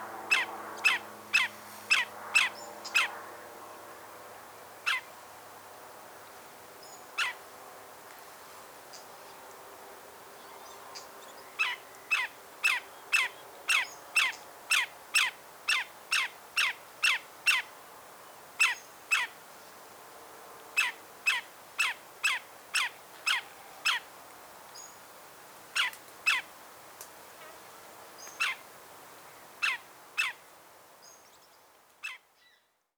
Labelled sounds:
Greater Yellowlegs (Tringa melanoleuca)
- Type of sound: alarm call